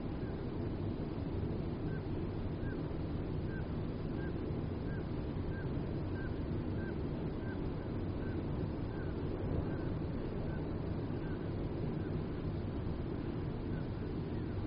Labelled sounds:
Common Scoter (Melanitta nigra)
- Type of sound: nocturnal flight call
- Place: Gröndal, Stockholm Municipality, Stockholms län, Sweden
- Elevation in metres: 20
- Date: 2024-04-24 00:00